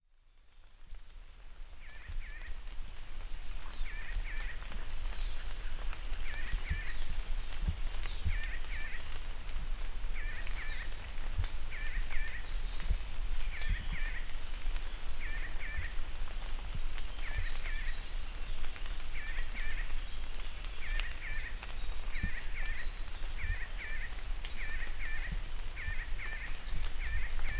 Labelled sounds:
Yellow-browed Camaroptera (Camaroptera superciliaris)
- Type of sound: song
- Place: Bobiri Butterfly Reserve, Ghana
- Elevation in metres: 240
- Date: 2023-11-18 12:00